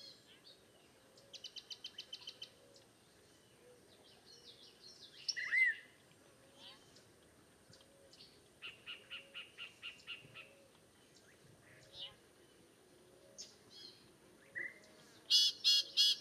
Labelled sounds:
Yellow-breasted Chat (Icteria virens)
- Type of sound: song